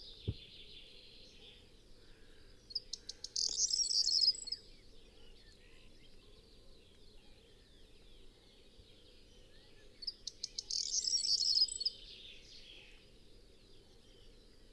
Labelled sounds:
Corn Bunting (Emberiza calandra)
- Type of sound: song
- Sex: male
- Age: adult
- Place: Ryedale District, (near Helperthorpe), North Yorkshire, England, United Kingdom
- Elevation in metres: 90
- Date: 2019-06-07 04:53